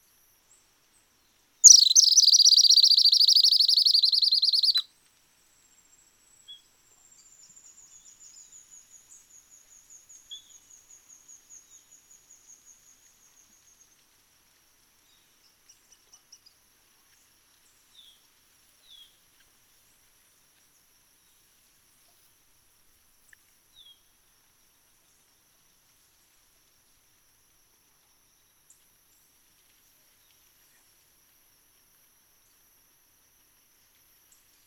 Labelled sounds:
Foothill Elaenia (Myiopagis olallai)
- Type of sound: song